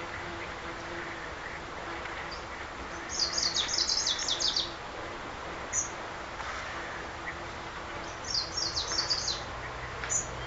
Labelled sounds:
Greenish Warbler (Phylloscopus trochiloides)
- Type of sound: song